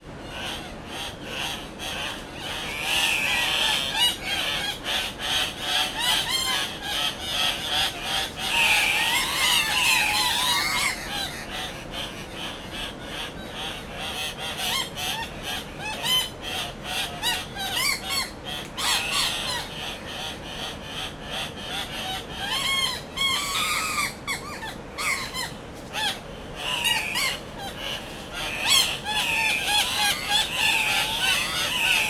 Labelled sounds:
Andean Cock-of-the-rock (Rupicola peruvianus)
- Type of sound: call
- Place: Avistamiento de aves Doña Dora - km 55, Dagua, Valle del Cauca, Colombia
- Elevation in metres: 1300
- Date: 2024-04-07 06:30